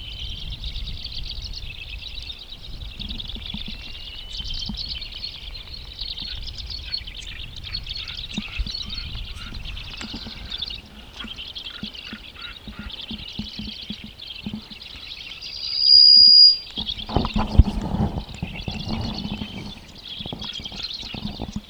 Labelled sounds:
Melodious Lark (Mirafra cheniana)